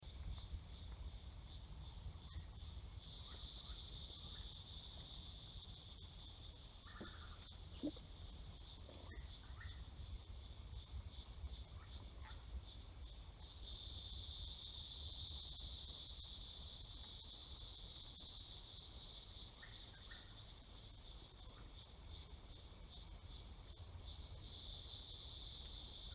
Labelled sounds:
Great Slaty Woodpecker (Mulleripicus pulverulentus)
- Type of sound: call, song
- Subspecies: pulverulentus
- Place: Taman Negara National Park, Malaysia
- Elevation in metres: 110
- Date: 2018-08-03 12:41